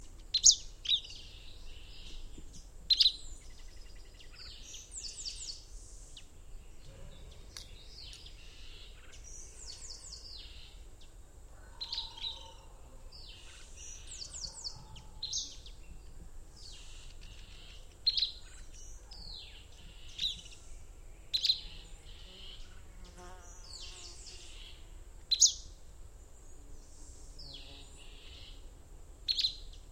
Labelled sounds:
Buff-breasted Flycatcher (Empidonax fulvifrons)
- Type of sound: song
- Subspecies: rubicundus
- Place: La grande Palapa Milpa Alta (near Ciudad de México), Ciudad de México, Mexico
- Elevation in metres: 2900
- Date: 2016-06-26 12:00
- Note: wildtronics mono amplified DR 05 Pine oak forest